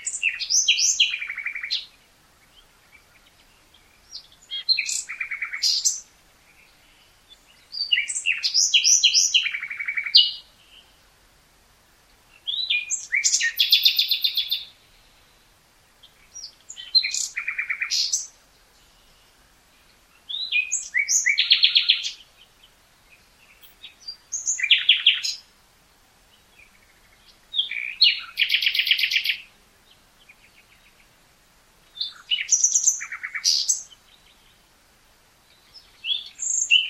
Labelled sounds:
Common Nightingale (Luscinia megarhynchos)
- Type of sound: song